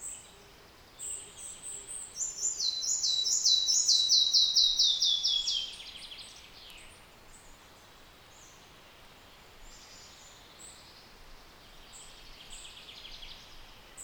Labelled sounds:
Red-breasted Flycatcher (Ficedula parva)
- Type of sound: song